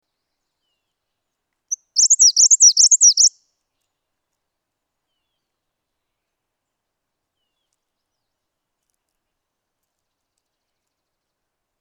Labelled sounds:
Blyth's Leaf Warbler (Phylloscopus reguloides)
- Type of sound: call, song
- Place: Sau Kharak, Uttarakhand, India
- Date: 2019-04-22 5:37